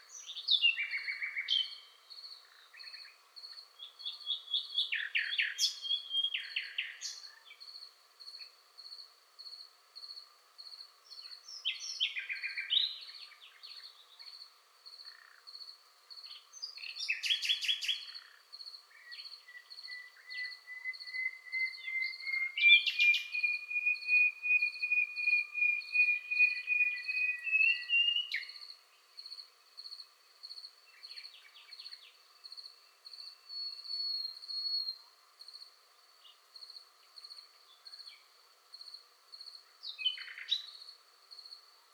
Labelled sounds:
Common Nightingale (Luscinia megarhynchos)